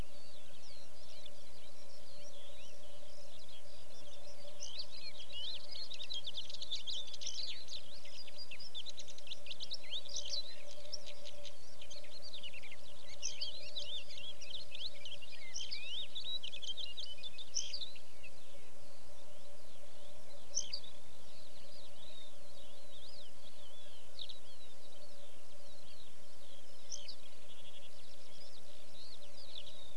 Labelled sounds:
Tawny Pipit (Anthus campestris)
- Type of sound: call, song
- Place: Sierra de Atienza y Sigüenza (near Alcolea del Pinar), Guadalajara, Castilla-La Mancha, Spain
- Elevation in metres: 1100
- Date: 2021-05-08 07:08